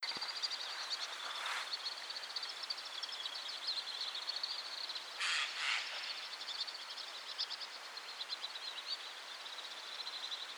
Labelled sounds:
Alpine Swift (Tachymarptis melba)
- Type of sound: call
- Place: Vallon-Pont-d'Arc, Ardèche, Auvergne-Rhône-Alpes, France
- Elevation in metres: 70
- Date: 2017-08-06 06:30
- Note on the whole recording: Colony on a cliff above the Ardèche river at sunrise